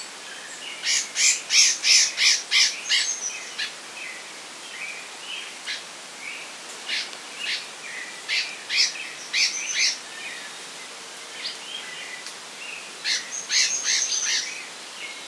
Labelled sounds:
Grey-hooded Flycatcher (Mionectes rufiventris)
- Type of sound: alarm call
- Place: Ouro Preto, Minas Gerais, Brazil
- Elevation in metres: 1300
- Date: 2016-10-26 16:10